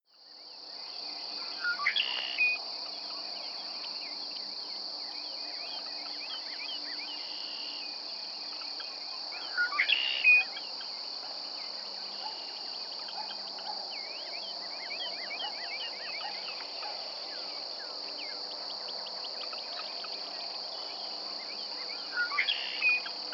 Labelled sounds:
Red-winged Blackbird (Agelaius phoeniceus)
- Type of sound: song
- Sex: male
- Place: Plauche camp, Plaucheville, Avoyelles Parish, Louisiana, United States
- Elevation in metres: 10
- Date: 2017-04-01 08:30
- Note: Field Number: LA2017 JRS 11